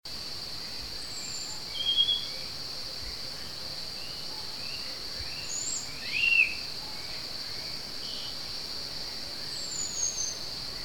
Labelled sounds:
Blue-breasted Blue Flycatcher (Cyornis herioti)
- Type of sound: song
- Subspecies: herioti
- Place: Luzon, Cagayan Province, Isabella, Sierra Madre Mts., Mt. Hamut, Philippines
- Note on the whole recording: I saw a male in response to playback of this song which is the basis for the ID. However, Des Allen told me that Ashy Thrush apprently responded to this cut or one of the other three cuts of this species that I uploaded here